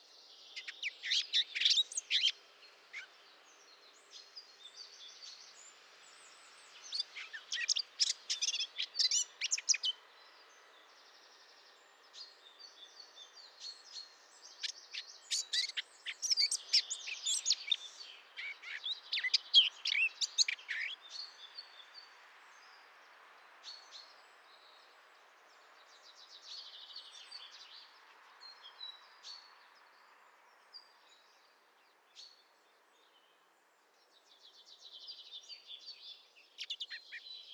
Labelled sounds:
Eurasian Blackcap (Sylvia atricapilla)